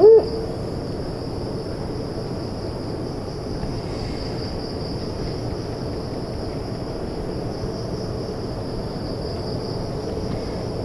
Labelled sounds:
Spotted Wood Owl (Strix seloputo)
- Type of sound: call